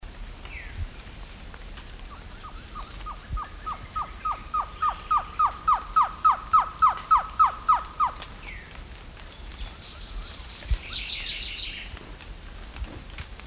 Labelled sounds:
Surucua Trogon (Trogon surrucura)
- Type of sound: song
- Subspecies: aurantius
- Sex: male
- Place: Lençois, Bahia. Road to Remanso, Brazil
- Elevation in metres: 480
- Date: 1997-07-22 07:52
- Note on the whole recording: humid forest - at first male singing alone - after 45s joined by a second, unseen individual